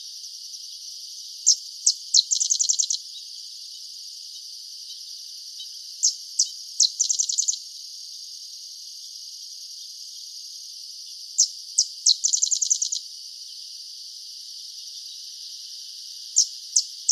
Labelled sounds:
Sedge Wren (Cistothorus stellaris)
- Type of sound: song